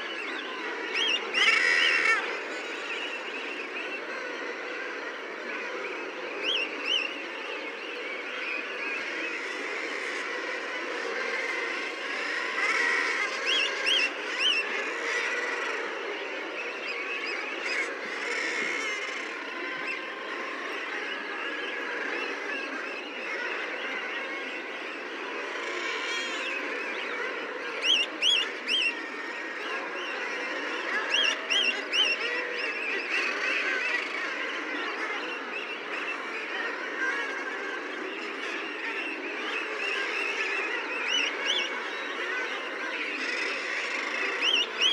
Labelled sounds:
Common Murre (Uria aalge)
- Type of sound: call